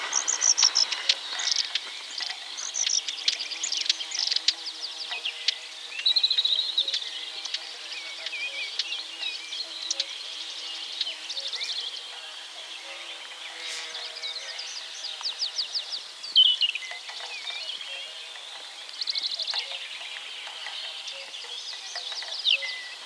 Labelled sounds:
Red-backed Shrike (Lanius collurio)
- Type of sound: alarm call, call, imitation, song
- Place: Forêt Domaniale des Trois Pignons (near Arbonne-la-Forêt), Seine-et-Marne, Île-de-France, France
- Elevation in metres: 70
- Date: 2019-05-19 07:00